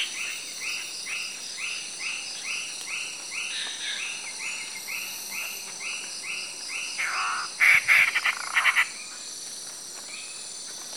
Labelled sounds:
Fluffy-backed Tit-Babbler (Macronus ptilosus)
- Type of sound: call